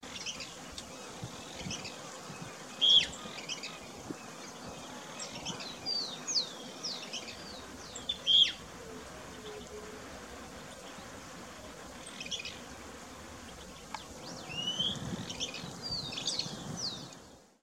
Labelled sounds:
Fuscous Flycatcher (Cnemotriccus fuscatus)
- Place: Rincón de los Ciervos, Departamento de Artigas, Uruguay
- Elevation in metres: 60
- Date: 2021-10-06 11:00